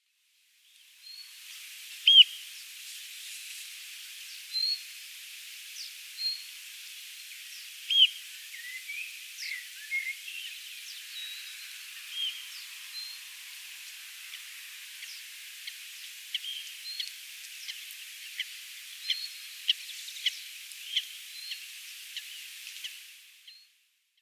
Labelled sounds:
Eurasian Oystercatcher (Haematopus ostralegus)
- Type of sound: flight call
- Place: Dacorum District (near Wilstone), Hertfordshire, England, United Kingdom
- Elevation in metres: 100
- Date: 2014-07-01 19:30